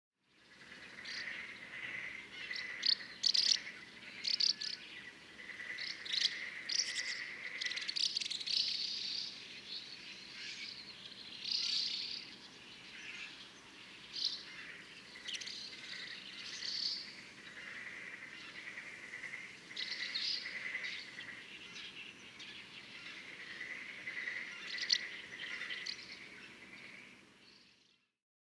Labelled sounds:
Asian House Martin (Delichon dasypus)
- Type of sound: call
- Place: Lake Inba Numa, Narita, Japan
- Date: 2015-05-17 6:00
- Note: Calls near nests under a bridge